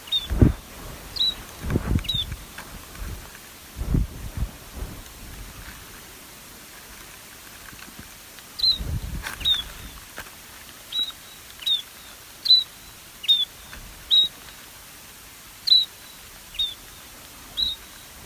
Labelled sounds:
Yellow-bridled Finch (Melanodera xanthogramma)
- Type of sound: song